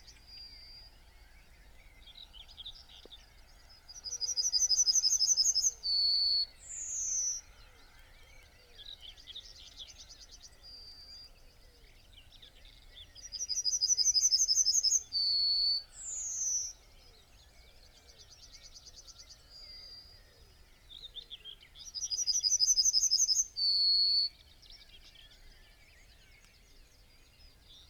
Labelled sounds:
Yellowhammer (Emberiza citrinella)
- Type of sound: song